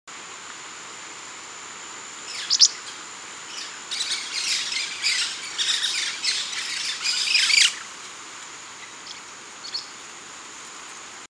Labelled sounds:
Pfrimer's Parakeet (Pyrrhura pfrimeri)
- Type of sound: call
- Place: Nova Roma, Goiás State, Brazil
- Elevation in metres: 650
- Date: 2002-02-07 11:27
- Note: road from Nova Roma to Iaciara - on one side rocky hills with semi-deciduous woodland, on the other farmland - flock in overgrown cultivation, in trees, bushes and even on ground